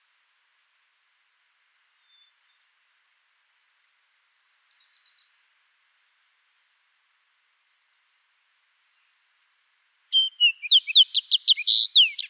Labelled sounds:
Slate-colored Fox Sparrow (Passerella schistacea)
- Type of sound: song